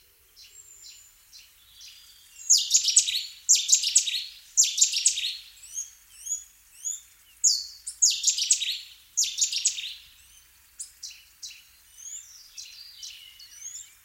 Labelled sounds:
Cetti's Warbler (Cettia cetti)
- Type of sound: song
- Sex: male
- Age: adult
- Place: Thurlby Fen, South Kesteven District (near Thurlby), Lincolnshire, England, United Kingdom
- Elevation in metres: 0
- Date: 2019-04-06 07:30